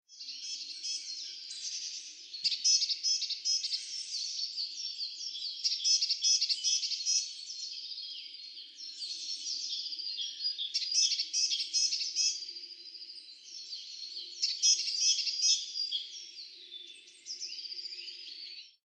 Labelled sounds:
Willow Tit (Poecile montanus)
- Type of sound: call
- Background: (Achtergrond: Pimpelmees)
- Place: Kalmthoutse Heide, Antwerpen, Belgium
- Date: 2007-03-31 09:40